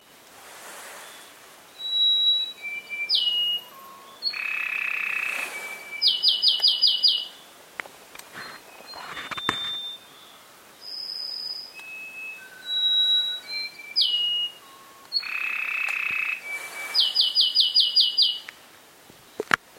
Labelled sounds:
Chestnut-breasted Wren (Cyphorhinus thoracicus)
- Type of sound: song
- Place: ECOAN Lodge, Abra Patricia, San Martin, Peru
- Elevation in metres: 2000
- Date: 2016-03-23 08:00
- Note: On the trails behind the lodge in big subtropical forest. 3 birds at this spot